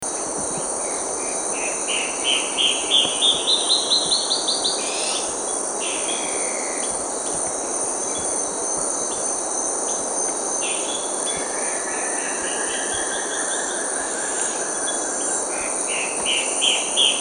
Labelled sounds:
Saturnine Antshrike (Thamnomanes saturninus)
- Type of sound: song
- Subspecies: saturninus
- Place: Novo Progresso, State of Pará, Brazil
- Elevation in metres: 260
- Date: 2019-06-18 07:30